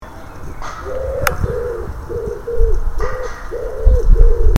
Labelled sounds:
Common Wood Pigeon (Columba palumbus)
- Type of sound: song
- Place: Göttingen (Bovenden), Niedersachsen, Germany
- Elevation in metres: 160
- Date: 2018-04-08 17:30
- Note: Male seen in riparian vegetation within the town of Bovenden in a channel. Recording distance was 8 meters